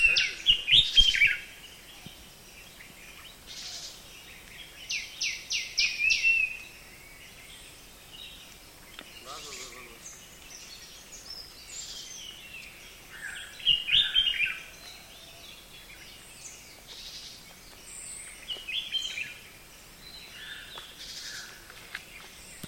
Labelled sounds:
Red-whiskered Bulbul (Pycnonotus jocosus)
- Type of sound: call
- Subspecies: fuscicaudatus
- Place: Pune, Maharashtra, India
- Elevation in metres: 700
- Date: 2011-07-03 08:30